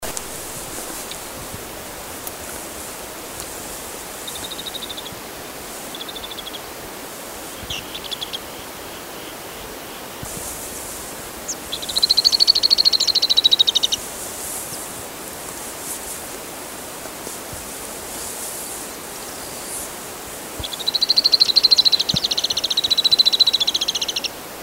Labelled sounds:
Rusty-vented Canastero (Asthenes dorbignyi)
- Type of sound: song
- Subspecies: dorbignyi
- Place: La Esquinas Blancas, Jujuy, Argentina
- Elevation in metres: 3300
- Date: 2009-03-12